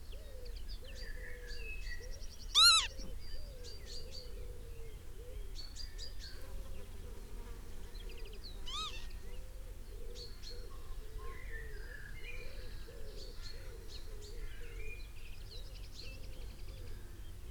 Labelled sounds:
Northern Lapwing (Vanellus vanellus)
- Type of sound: call
- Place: Ryedale District (near Helperthorpe), North Yorkshire, England, United Kingdom
- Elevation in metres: 80
- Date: 2011-07-02 07:17